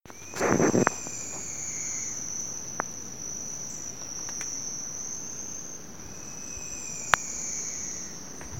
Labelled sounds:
Sharpbill (Oxyruncus cristatus)
- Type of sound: song
- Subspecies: frater
- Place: San Ramón, Provincia de Alajuela, Costa Rica
- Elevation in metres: 1100
- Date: 2017-09-17 11:00